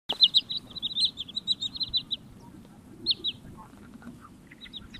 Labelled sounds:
Wood Sandpiper (Tringa glareola)
- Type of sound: flight call
- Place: Oder-Spree (near Storkow (Mark)), Brandenburg, Germany
- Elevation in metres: 30
- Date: 2016-04-30 09:10